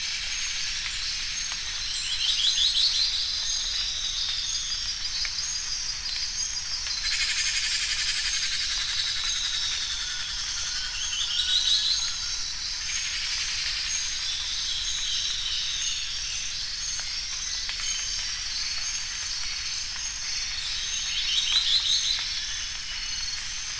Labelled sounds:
Wedge-billed Woodcreeper (Glyphorynchus spirurus)
- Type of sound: song
- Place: Gareno Lodge, Napo, Ecuador
- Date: 2006-02-17 07:00
- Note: ID certainty 100%. (Archiv. tape 192 side B track 12 seq. A)